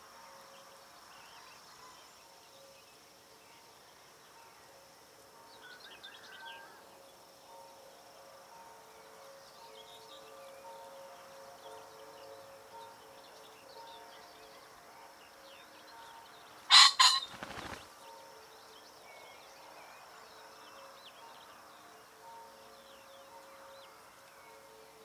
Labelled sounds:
Common Pheasant (Phasianus colchicus)
- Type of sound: call
- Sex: male
- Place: Gmina Gorzyce (near Gorzyczki), wodzisławski, śląskie, Poland
- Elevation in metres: 240
- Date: 2018-05-06 06:00